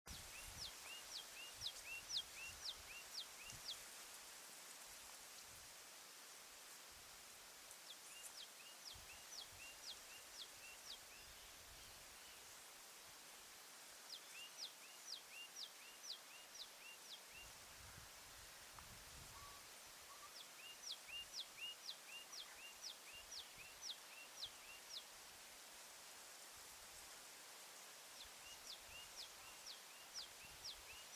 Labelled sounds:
Great Tit (Parus major)
- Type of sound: song
- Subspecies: bokharensis
- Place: Topar lakes, Topar, Almaty Province, Kazakhstan
- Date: 2009-05-16 16:00